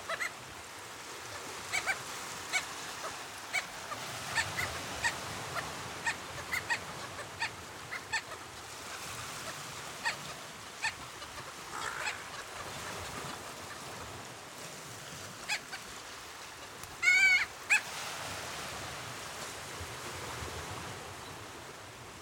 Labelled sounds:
Bridled Tern (Onychoprion anaethetus)
- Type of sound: call